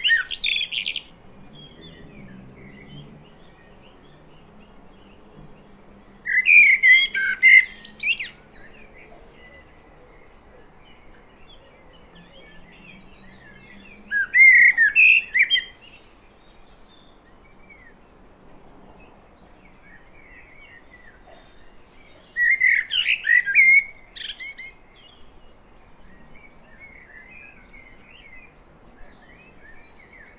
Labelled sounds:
Common Blackbird (Turdus merula)
- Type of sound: song